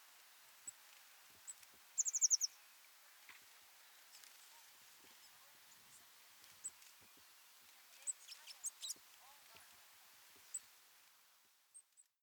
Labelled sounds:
Eurasian Blue Tit (Cyanistes caeruleus)